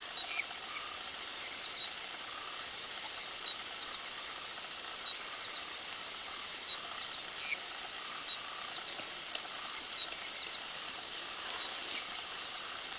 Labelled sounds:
Scissor-tailed Nightjar (Hydropsalis torquata)
- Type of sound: song
- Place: Vacaria, Rio Grande do Sul, Brazil
- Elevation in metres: 950
- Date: 2012-08-31 22:56